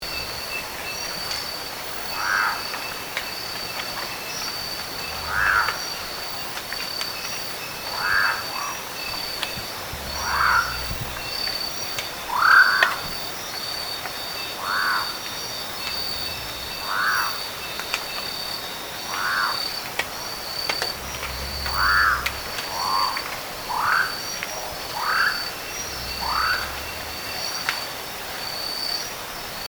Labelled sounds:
Blackish Nightjar (Nyctipolus nigrescens)
- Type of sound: call, song
- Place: Cristalino Jungle Lodge, Alta Floresta, Mato Grosso, Brazil
- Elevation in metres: 260
- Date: 2018-08-06 05:00
- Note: About 50ft away in grassy clearing within terra firme. Presumably same individual a XC429628